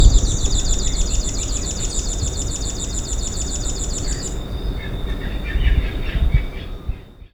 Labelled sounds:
Silver-backed Tanager (Stilpnia viridicollis)
- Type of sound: song
- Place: Valera (near Cocachimba), Provincia de Bongará, Amazonas, Peru
- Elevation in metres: 1800
- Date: 2023-03-06 07:00
- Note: First 0,5 sec of song cut off